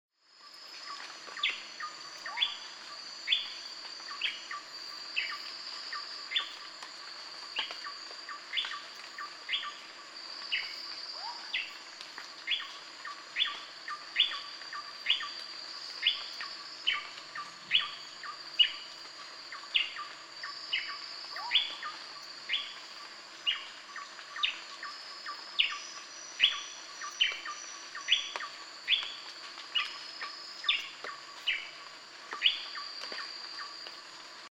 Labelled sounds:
Cream-vented Bulbul (Pycnonotus simplex)
- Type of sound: song
- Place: Klias Forest Reserve, Sabah, Borneo, Malaysia
- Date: 2017-02-01 06:00